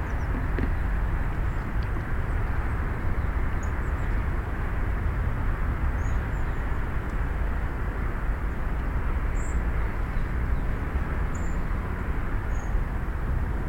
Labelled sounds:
Common Firecrest (Regulus ignicapilla)
- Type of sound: call